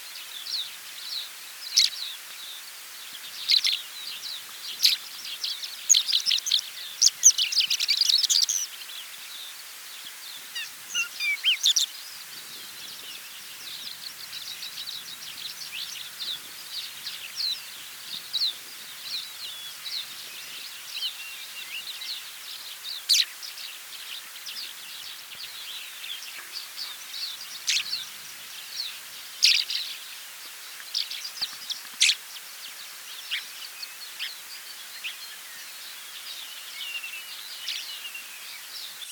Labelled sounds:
Athi Short-toed Lark (Alaudala athensis)
- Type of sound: song